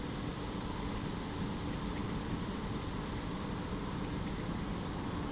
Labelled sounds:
Common Quail (Coturnix coturnix)
- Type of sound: nocturnal flight call
- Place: Moeskroen, Henegouwen, Waals Gewest, Belgium
- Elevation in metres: 40
- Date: 2020-05-28 03:30